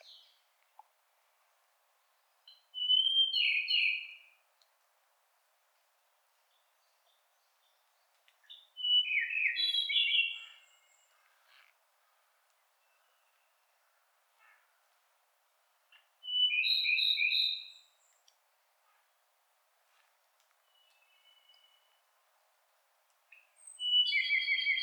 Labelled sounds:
Ryukyu Robin (Larvivora komadori)
- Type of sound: song